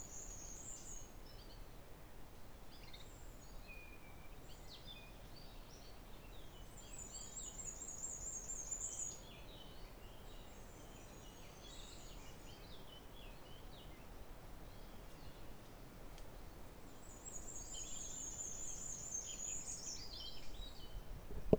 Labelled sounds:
Goldcrest (Regulus regulus)
- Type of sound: song